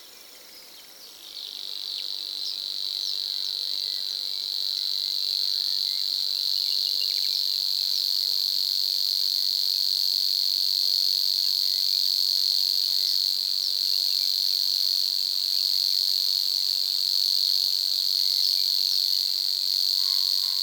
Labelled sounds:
Savi's Warbler (Locustella luscinioides)